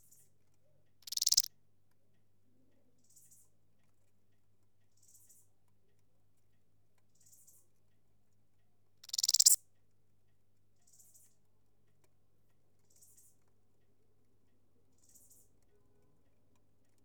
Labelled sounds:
Zapatero's Saddle Bush-cricket (Albarracinia zapaterii)
- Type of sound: calling song